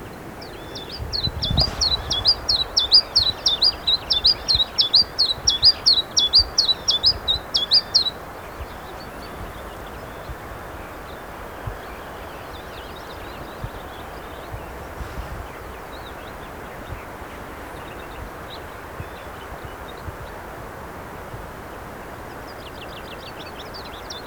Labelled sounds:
Common Chiffchaff (Phylloscopus collybita)
- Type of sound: song
- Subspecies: tristis
- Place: Gotska Sandön, Gotlands län, Sweden
- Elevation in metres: 0
- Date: 2017-05-30 05:25